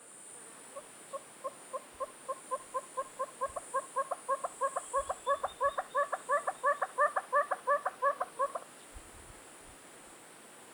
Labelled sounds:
Northern Red-billed Hornbill (Tockus erythrorhynchus)
- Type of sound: song
- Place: Kollo, Tillabéri, Niger
- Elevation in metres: 180
- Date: 2018-06-30 10:30